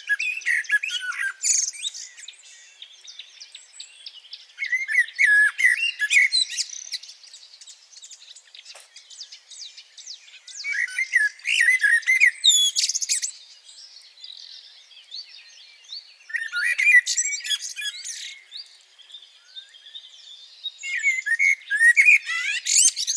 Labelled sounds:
Common Blackbird (Turdus merula)
- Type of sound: song